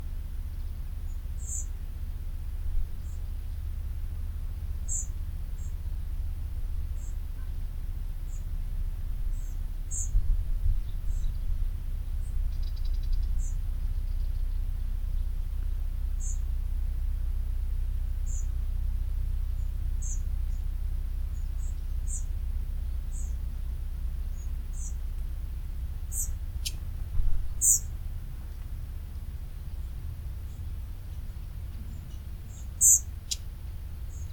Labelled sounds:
Mediterranean Flycatcher (Muscicapa tyrrhenica)
- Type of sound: call
- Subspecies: tyrrhenica
- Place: Lipari (near Filicudi Porto), Provincia di Messina, Sicilia, Italy
- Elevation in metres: 200
- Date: 2021-07-13 07:50